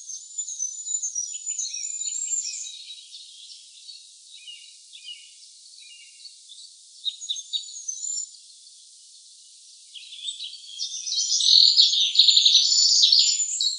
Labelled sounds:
Goldcrest (Regulus regulus)
- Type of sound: song